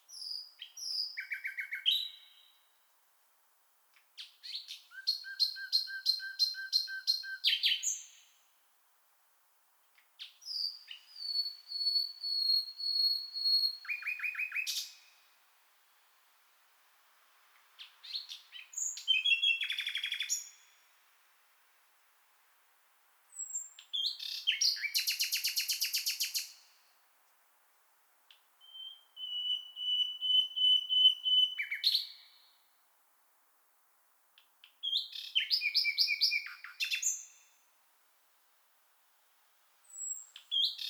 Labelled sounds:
Common Nightingale (Luscinia megarhynchos)
- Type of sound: song